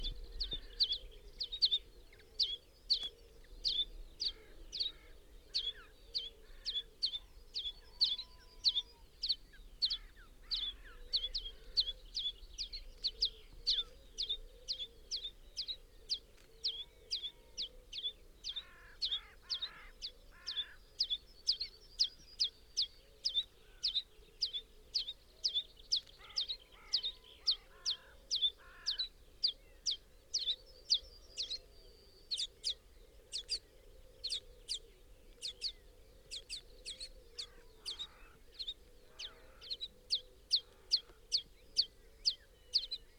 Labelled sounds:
Common Linnet (Linaria cannabina)
- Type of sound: call
- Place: Ryedale District (near Helperthorpe), North Yorkshire, England, United Kingdom
- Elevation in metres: 80
- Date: 2014-06-01 06:32